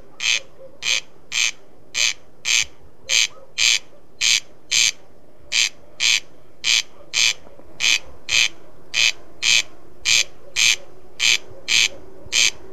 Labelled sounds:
Corn Crake (Crex crex)